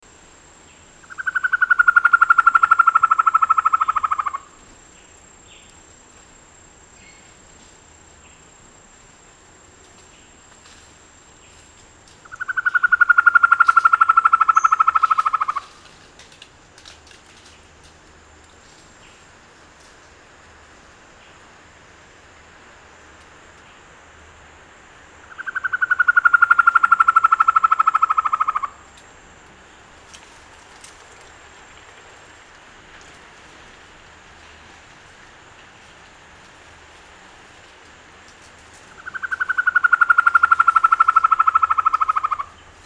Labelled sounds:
Masked Antpitta (Hylopezus auricularis)
- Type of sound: song
- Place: Puerto Hamburgo, Riberalta, Beni, Bolivia
- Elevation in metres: 130
- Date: 2013-08-28 14:50
- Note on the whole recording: song from a bird in response to playback. While singing it was perched about 2m up in a fairly large tree in dense secondary woodland with lots of vines, heliconias, and palms in the understory